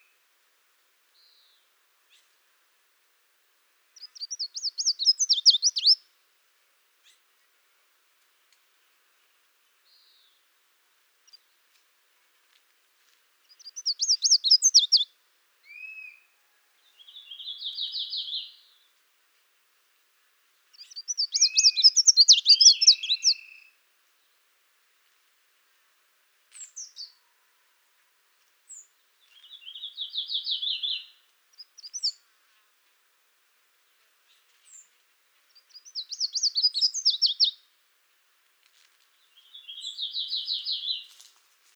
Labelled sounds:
Red-faced Warbler (Cardellina rubrifrons)